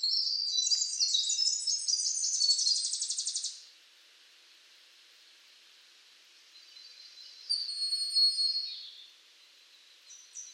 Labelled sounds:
Winter Wren (Troglodytes hiemalis)
- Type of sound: song